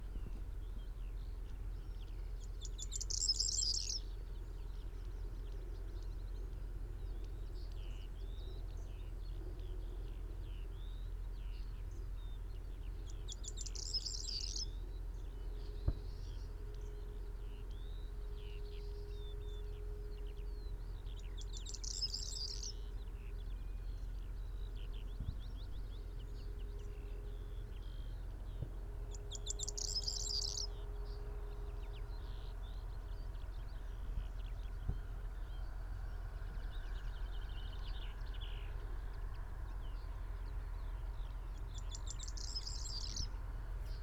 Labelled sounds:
Corn Bunting (Emberiza calandra)
- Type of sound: song
- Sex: male
- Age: adult
- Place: Ryedale District (near Helperthorpe), North Yorkshire, England, United Kingdom
- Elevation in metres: 130
- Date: 2021-03-31 07:48